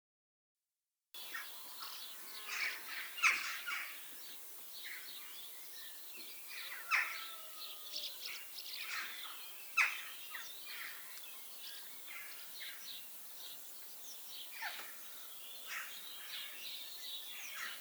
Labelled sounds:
Western Jackdaw (Coloeus monedula)
- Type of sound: call, flight call
- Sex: female, male
- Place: Thaining, Kirchturm St. Martin, Landsberg am Lech, Oberbayern, Bayern, Germany
- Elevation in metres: 700
- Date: 2018-06-10 06:03
- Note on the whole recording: same location and situation as in XC420339, XC422268 and XC422279 but more quiet, because it is earlier in the morning (first recording of this day)